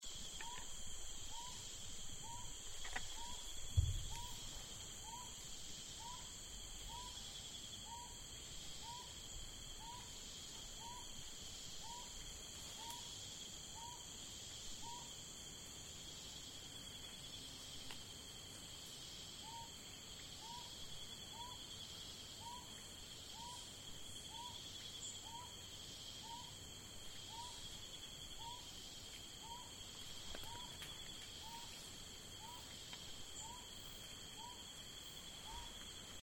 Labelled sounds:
Tody Motmot (Hylomanes momotula)
- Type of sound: song
- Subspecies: obscurus
- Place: Bellavista Reserve, Victoria, Caldas, Colombia
- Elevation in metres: 1000
- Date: 2013-02-07 12:30